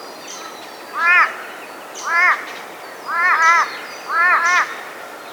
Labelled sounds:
Torresian Crow (Corvus orru)
- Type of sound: call
- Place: Mooloolah River NP, Sippy Downs, Queensland, Australia
- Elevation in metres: 10
- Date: 2015-07-08 07:13